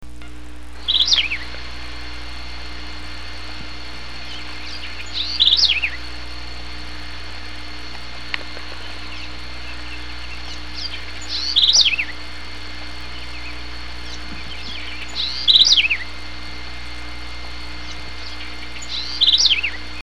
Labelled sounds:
House Wren (Troglodytes aedon)
- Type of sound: song
- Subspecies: musculus
- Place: Brazil Praia do Gamela, Sirinhaém, Pernambuco, Brazil
- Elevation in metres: 0
- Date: 2003-08-24 15:00